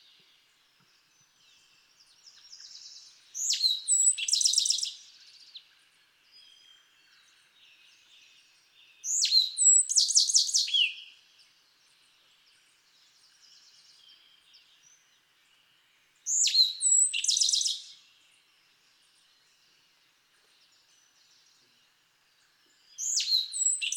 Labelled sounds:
Collared Towhee (Pipilo ocai)
- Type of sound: song